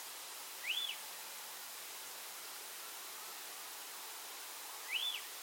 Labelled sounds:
Lesser Elaenia (Elaenia chiriquensis)
- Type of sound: song
- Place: Caiapônia, Goiás, Brazil
- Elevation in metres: 700
- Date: 2012-08-13 06:00